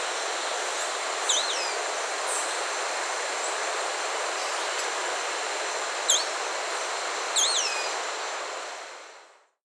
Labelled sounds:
One-colored Becard (Pachyramphus homochrous)
- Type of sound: call, song
- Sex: female
- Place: Rio Claro, Doradal, Antioquia, Colombia
- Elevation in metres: 400
- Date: 2018-07-11 07:00